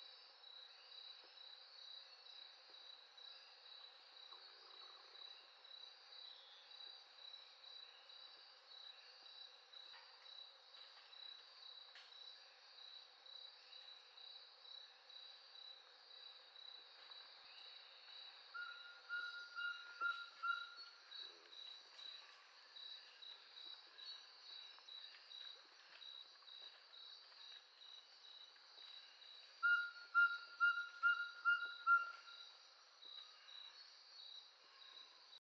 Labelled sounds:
Colima Pygmy Owl (Glaucidium palmarum)
- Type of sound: song